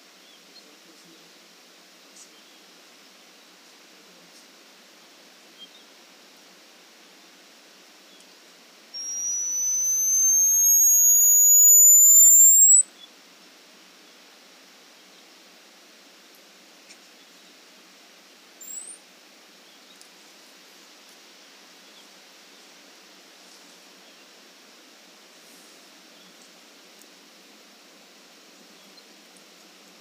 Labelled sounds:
Barred Fruiteater (Pipreola arcuata)